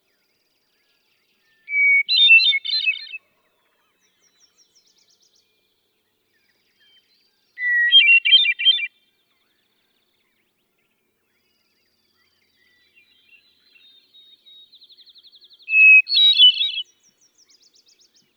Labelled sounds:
Hermit Thrush (Catharus guttatus)
- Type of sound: song